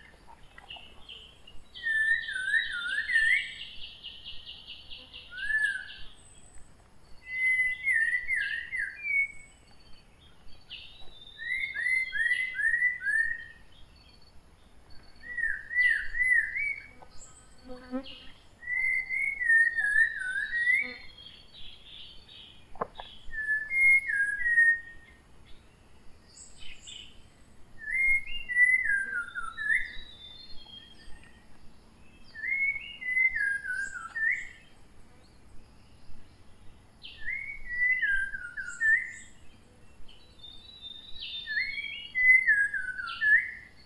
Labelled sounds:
Rufous-tailed Shama (Copsychus pyrropygus)
- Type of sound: song